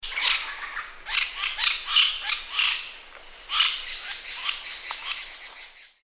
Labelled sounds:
Rufous-headed Woodpecker (Celeus spectabilis)
- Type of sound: chamado de alerta
- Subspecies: exsul
- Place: Reserva Florestal Humaitá, Brazil
- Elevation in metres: 180
- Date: 2018-07-19 14:55